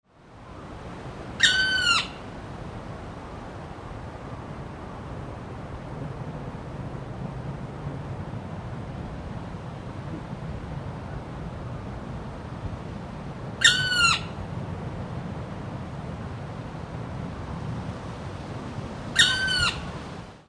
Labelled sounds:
Black Woodpecker (Dryocopus martius)
- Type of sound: call
- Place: Yuzhno-Sakhalinsk, Gorod Yuzhno-Sakhalinsk, Sakhalin Oblast, Russian Federation
- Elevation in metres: 160
- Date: 2013-07-26 14:30